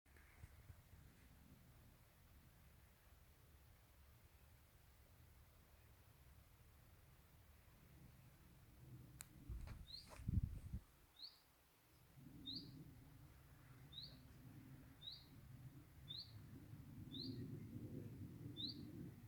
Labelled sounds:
Common Chiffchaff (Phylloscopus collybita)
- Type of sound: call
- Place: Hjortens udde, Mellerud Municipality, Västra Götalands län, Sweden
- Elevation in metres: 50
- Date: 2018-08-09 19:30